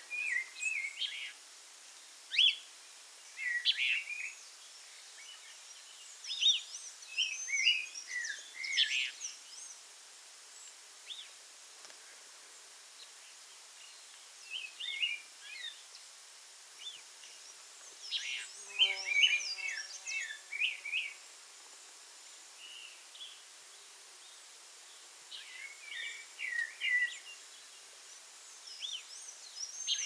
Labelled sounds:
Lesser Elaenia (Elaenia chiriquensis)